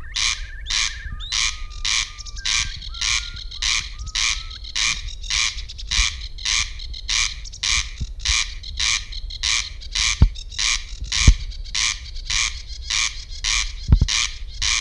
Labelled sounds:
Corn Crake (Crex crex)
- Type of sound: song